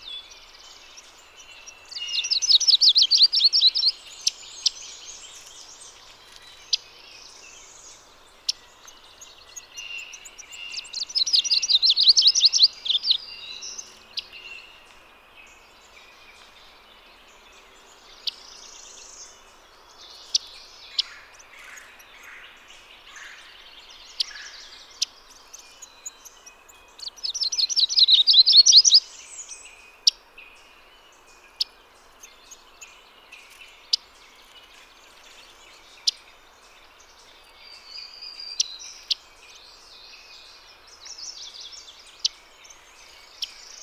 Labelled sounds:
Myrtle Warbler (Setophaga coronata)